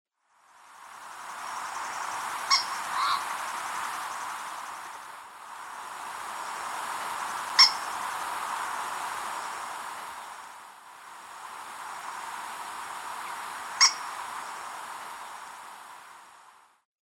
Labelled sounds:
Little Cuckoo (Coccycua minuta)
- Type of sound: call
- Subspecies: gracilis
- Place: Pichincha: Mindo area, Ecuador
- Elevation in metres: 1400
- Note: Moore et al. 2013: Bird Sounds of Ecuador DVD intervals shortened